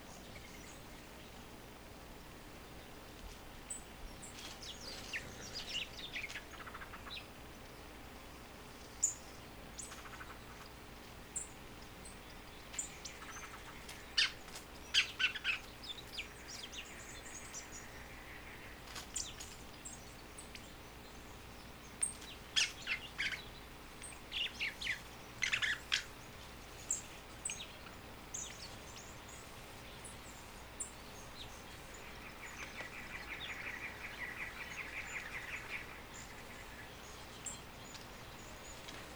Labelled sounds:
Canyon Towhee (Melozone fusca)